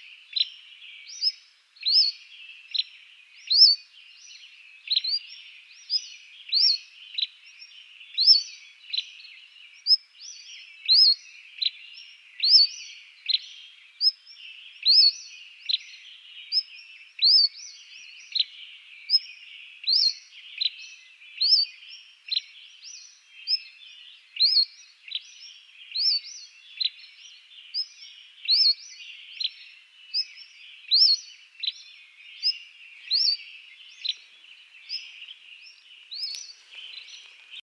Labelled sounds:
Cordilleran Flycatcher (Empidonax occidentalis)
- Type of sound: dawn song